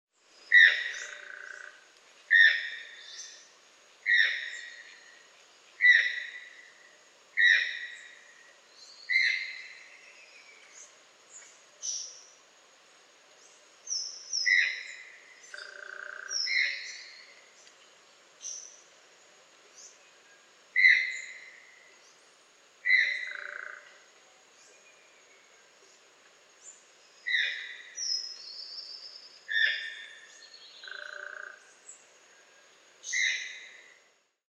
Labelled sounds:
Channel-billed Toucan (Ramphastos vitellinus)